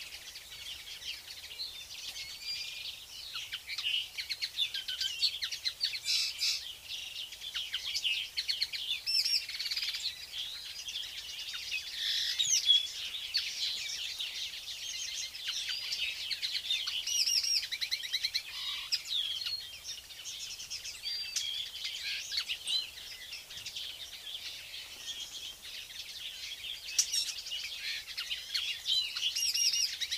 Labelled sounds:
Common Linnet (Linaria cannabina)